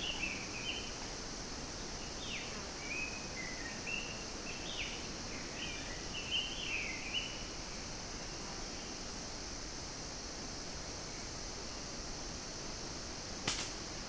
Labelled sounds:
Santa Cruz White-eye (Zosterops sanctaecrucis)
- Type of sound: song